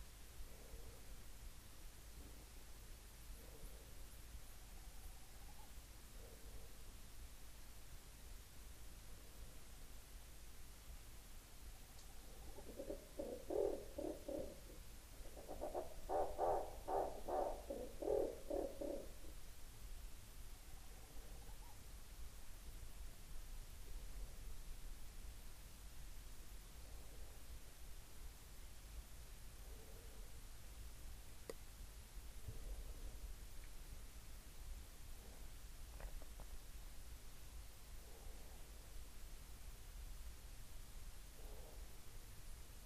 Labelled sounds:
Chaco Owl (Strix chacoensis)
- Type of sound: song